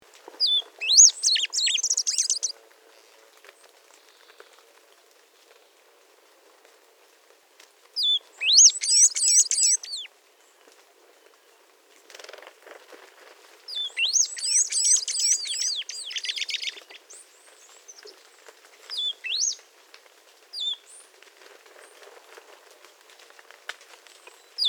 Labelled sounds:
Black-spectacled Brushfinch (Atlapetes melanopsis)
- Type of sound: call, song
- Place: Chucho Acha, Peru
- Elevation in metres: 3150
- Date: 2009-11-26 08:00
- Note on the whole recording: song and pair excitement calls